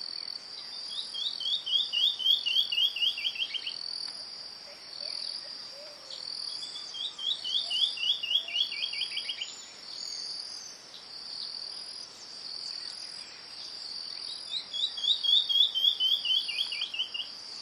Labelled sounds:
Dusky Leaftosser (Sclerurus obscurior)